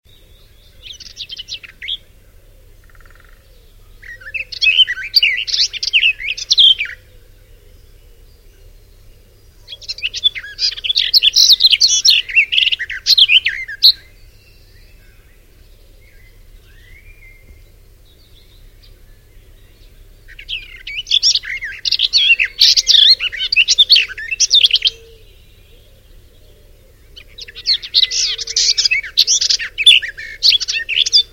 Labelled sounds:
Garden Warbler (Sylvia borin)
- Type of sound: song
- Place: Potters Bar, Herts, United Kingdom
- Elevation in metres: 100
- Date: 1978-05-25